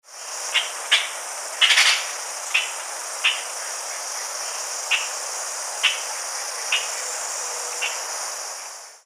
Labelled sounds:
Amazon Kingfisher (Chloroceryle amazona)
- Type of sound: song
- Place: Reserva Arroyo Blanco-Las Ninas, Amambay, Paraguay
- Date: 2000-10-28